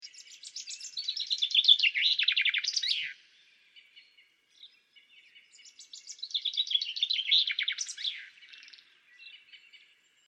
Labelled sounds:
Common Chaffinch (Fringilla coelebs)